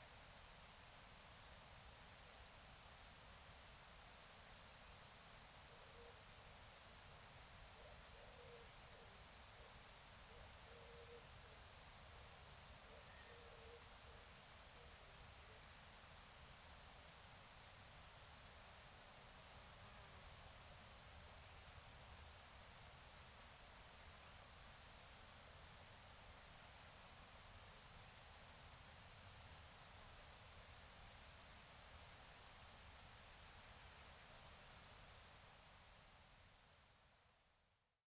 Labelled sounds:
White-rumped Swift (Apus caffer)